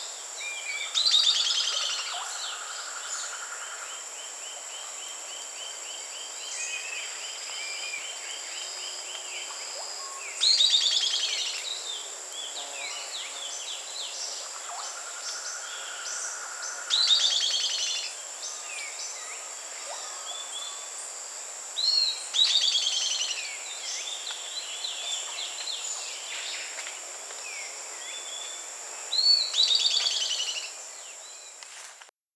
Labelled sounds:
Southern Beardless Tyrannulet (Camptostoma obsoletum)
- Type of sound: song
- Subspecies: olivaceum
- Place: Reserva Natural Palmarí, Rio Javarí, AM, Brazil
- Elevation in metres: 80
- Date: 2020-10-12 09:30